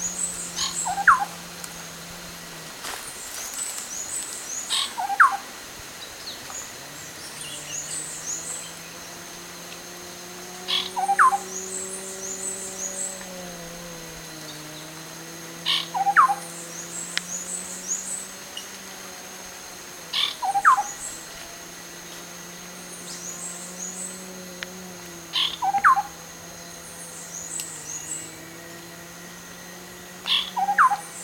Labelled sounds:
Black-bellied Wren (Pheugopedius fasciatoventris)
- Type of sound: song